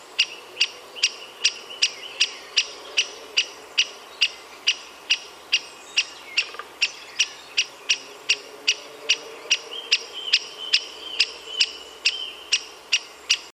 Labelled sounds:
Great Spotted Woodpecker (Dendrocopos major)
- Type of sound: drumming
- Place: Pléhédel, Côtes-d'Armor, Bretagne, France
- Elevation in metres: 40
- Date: 2023-02-05 10:00